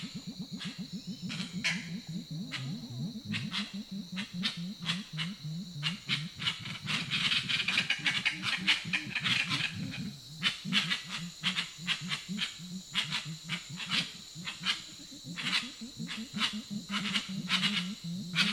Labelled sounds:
Grey-winged Trumpeter (Psophia crepitans)